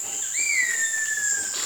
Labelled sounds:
Cinnamon Attila (Attila cinnamomeus)
- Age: adult
- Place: Sacha Lodge, Rio Napo, Orellana, Ecuador
- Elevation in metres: 240
- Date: 2022-02-01 13:00